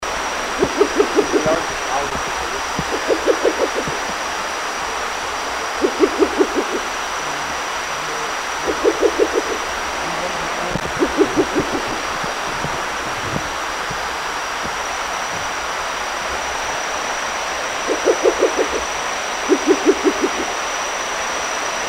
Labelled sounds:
Spectacled Owl (Pulsatrix perspicillata)
- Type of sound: song
- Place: Carara National Park, Puntarenas Province, Costa Rica
- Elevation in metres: 20
- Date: 2014-01-19 05:30